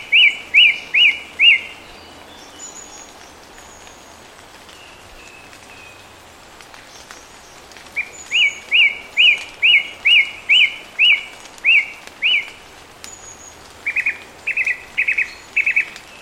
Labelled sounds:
Song Thrush (Turdus philomelos)
- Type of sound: song